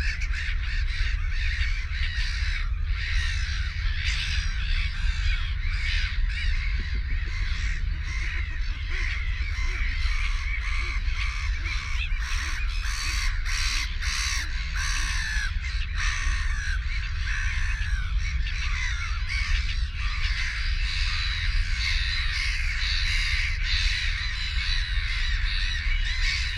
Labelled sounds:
Black-headed Gull (Chroicocephalus ridibundus)
- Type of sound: call